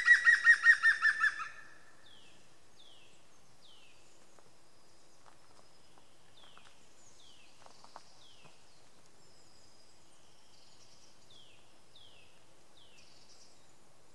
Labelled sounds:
European Green Woodpecker (Picus viridis)
- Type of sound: song